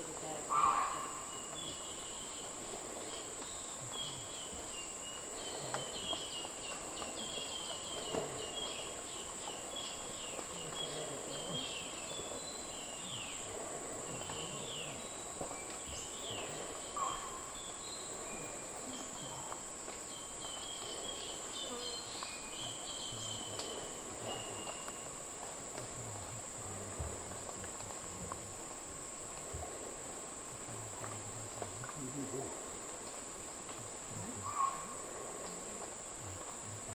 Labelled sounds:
Trumpet Manucode (Phonygammus keraudrenii)
- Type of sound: call